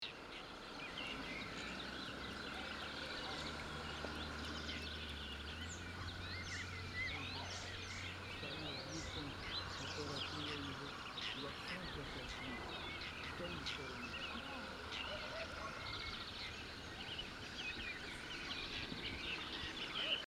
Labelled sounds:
Whiskered Tern (Chlidonias hybrida)
- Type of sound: flight call
- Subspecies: hybrida
- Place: Medyn, Pidvolochys'kyi district, Ternopil's'ka oblast, Ukraine
- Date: 2019-05-19 20:31